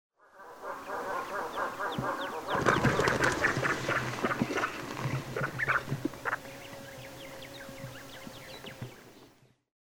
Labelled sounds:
Hartlaub's Spurfowl (Pternistis hartlaubi)
- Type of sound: call
- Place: Erongo Wilderness Lodge, Namibia
- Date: 2016-11-12 6:00